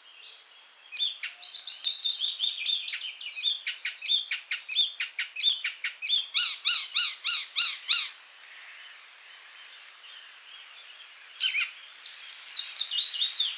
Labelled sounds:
Icterine Warbler (Hippolais icterina)